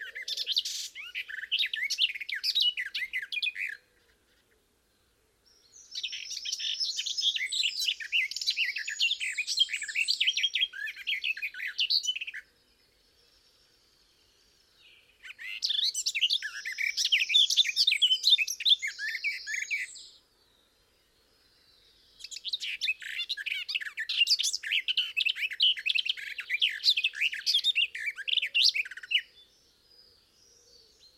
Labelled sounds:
Garden Warbler (Sylvia borin)
- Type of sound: song